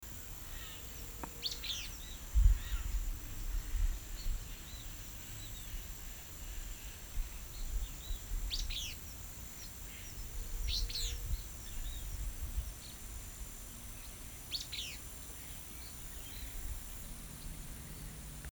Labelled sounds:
Willow Flycatcher (Empidonax traillii)
- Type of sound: song
- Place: Provincia de Orellana, Ecuador
- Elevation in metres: 190
- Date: 2018-05-06 11:00
- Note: Two birds on a river island in Tessaria and young Cecropias. This is less than 2 kilometers from Peru where I don't think the species has been recorded to date but certainly occurs